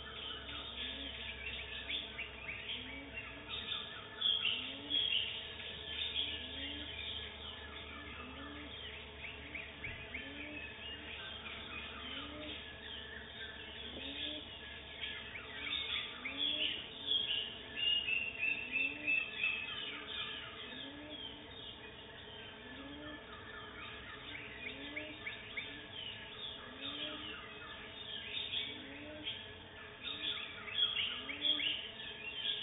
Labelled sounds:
Lemon Dove (Columba larvata)
- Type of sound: call